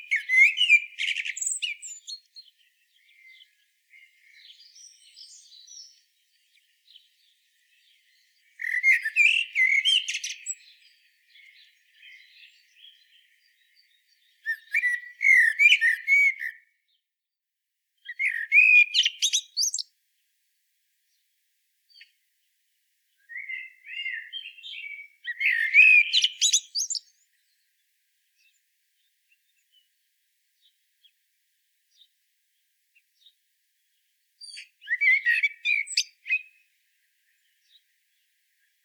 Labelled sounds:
Common Blackbird (Turdus merula)
- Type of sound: song